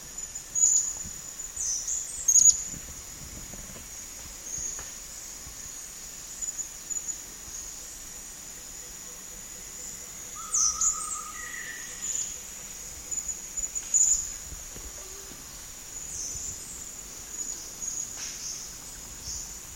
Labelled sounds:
Blue-crowned Hanging Parrot (Loriculus galgulus)
- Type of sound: call, flight call
- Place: Klias Forest Reserve, Sabah, Borneo, Malaysia
- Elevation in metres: 30
- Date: 2014-10-31 07:30